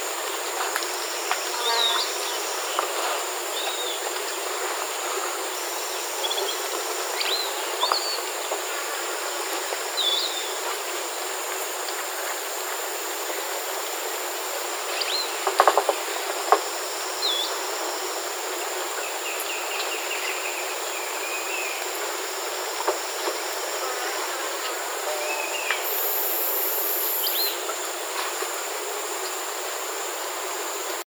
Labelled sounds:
Amazonian Scrub Flycatcher (Sublegatus obscurior)
- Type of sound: day song?